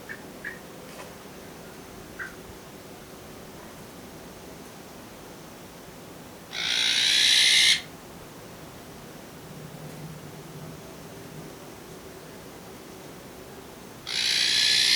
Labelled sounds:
Iberian Magpie (Cyanopica cooki)
- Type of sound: call